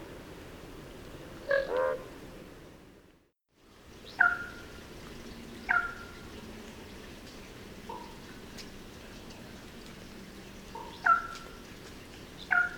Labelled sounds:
Northern Raven (Corvus corax)
- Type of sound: call